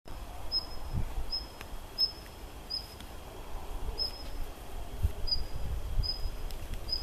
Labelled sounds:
Daurian Redstart (Phoenicurus auroreus)
- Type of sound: call
- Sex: female
- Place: Beijing, Beijing Shi, China
- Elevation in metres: 40
- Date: 2015-03-10 17:30